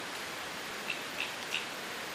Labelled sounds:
Black-tailed Tityra (Tityra cayana)
- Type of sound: call
- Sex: female
- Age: adult
- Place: Taquaral de Goiás, Taquaral de Goiás, Goiás, Brazil
- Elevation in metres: 750
- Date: 2022-05-20 11:31